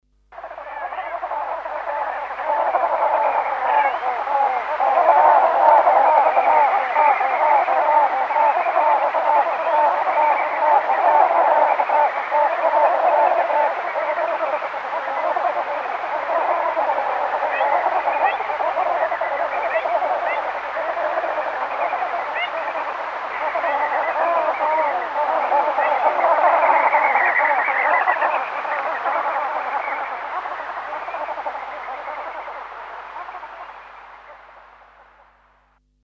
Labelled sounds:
Andean Flamingo (Phoenicoparrus andinus)
- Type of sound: call
- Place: Salar de Atacama, II Region, Chile